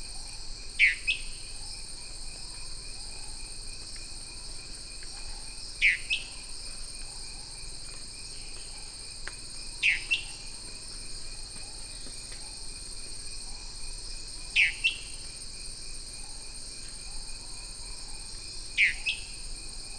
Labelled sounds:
Dwarf Tyrant-Manakin (Tyranneutes stolzmanni)
- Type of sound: song